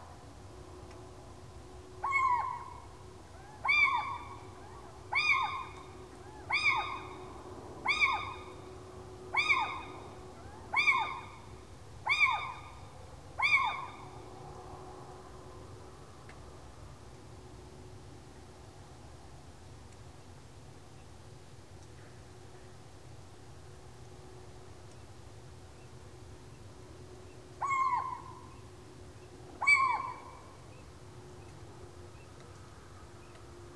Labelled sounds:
Little Owl (Athene noctua)